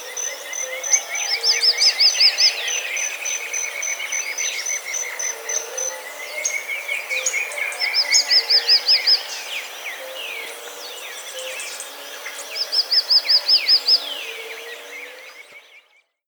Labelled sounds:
Tropical Gnatcatcher (Polioptila plumbea)
- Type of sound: song
- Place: Mana Dulce, Cundinamarca, Colombia
- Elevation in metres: 380
- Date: 2020-03-25 07:30